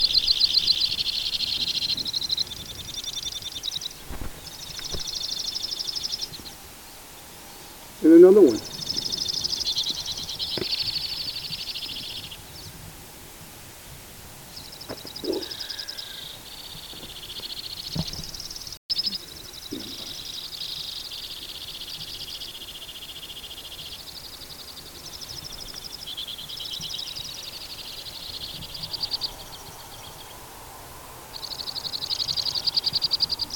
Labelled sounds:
Two-barred Crossbill (Loxia leucoptera)
- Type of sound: song
- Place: Highway 20, Stop 4, (near Riske Creek), Cariboo, British Columbia, Canada
- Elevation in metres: 1000
- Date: 2019-03-31 09:47